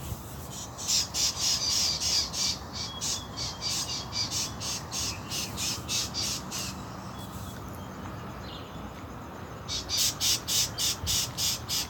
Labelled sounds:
Brown Honeyeater (Lichmera indistincta)
- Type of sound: dawn song
- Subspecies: indistincta
- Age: adult
- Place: Nightcliff, Darwin Municipality, Northern Territory, Australia
- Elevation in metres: 10
- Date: 2022-11-30 05:52
- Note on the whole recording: squeaky dawn song (also heard at dusk); after heavy rains all night every Brown Honeyeater was making this vocalisation and this one alone before sunrise; after 20 mins or so some of the others usual dawn song phrases began